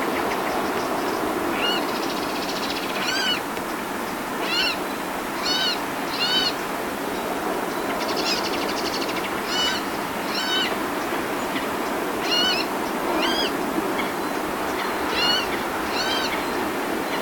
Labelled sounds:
Water Rail (Rallus aquaticus)
- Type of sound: alarm call